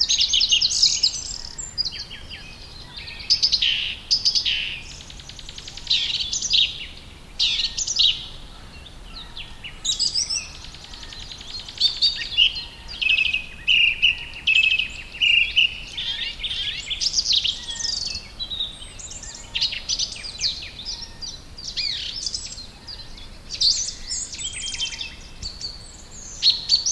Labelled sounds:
Song Thrush (Turdus philomelos)
- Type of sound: song